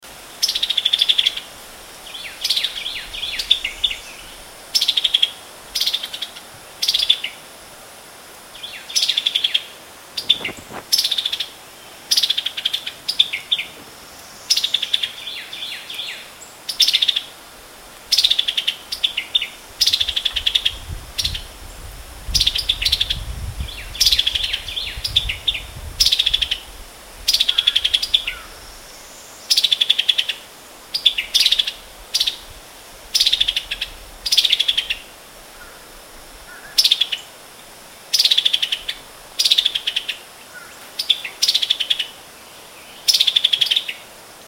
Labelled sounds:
Summer Tanager (Piranga rubra)
- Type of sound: alarm call
- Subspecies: rubra
- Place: Jekyll Island North, United States
- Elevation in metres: 1
- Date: 2010-05-30
- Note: A pair alarm calling near presumed nest site